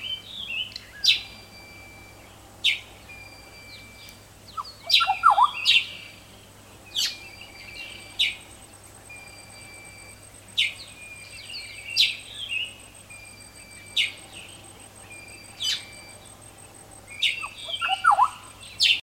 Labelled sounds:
Black-headed Oriole (Oriolus larvatus)
- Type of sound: song